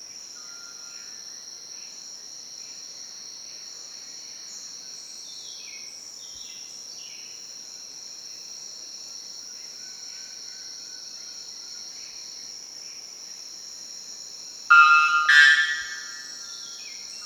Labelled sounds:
White Bellbird (Procnias albus)
- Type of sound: song